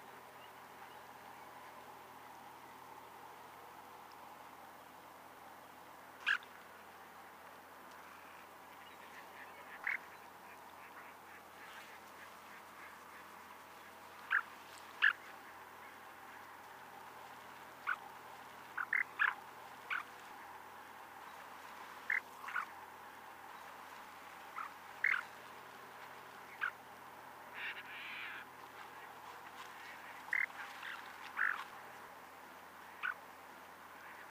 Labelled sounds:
Snowy Plover (Charadrius nivosus)
- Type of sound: call